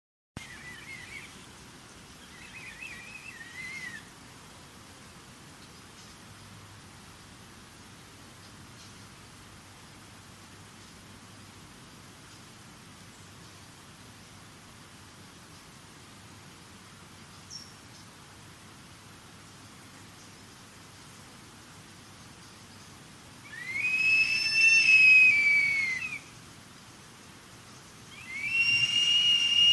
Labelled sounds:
European Honey Buzzard (Pernis apivorus)
- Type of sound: call
- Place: Bouches-du-Rhône, Provence-Alpes-Côte d'Azur, France
- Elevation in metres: 20
- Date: 2021-09-11 16:25
- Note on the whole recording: slightly reduce noise and amplification. Entire sound sequence, no cuts. Bird was sitting up to the canopy, difficult to see him well (already heard and seen in flight days before, seems juvenile), moving his head in different directions while calling. Two squirrels calling very close (!)